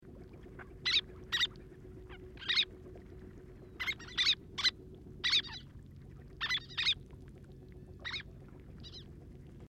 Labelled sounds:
Saunders's Tern (Sternula saundersi)
- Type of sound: call
- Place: Gayal, Al Bad, Tabuk Province, Saudi Arabia
- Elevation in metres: 0
- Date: 2021-05-31 08:00